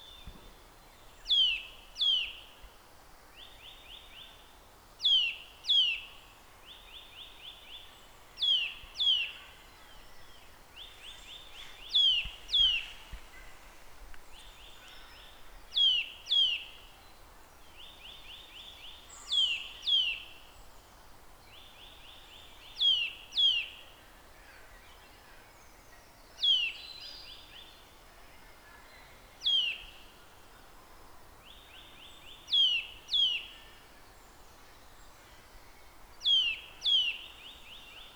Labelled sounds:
Eurasian Nuthatch (Sitta europaea)
- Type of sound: song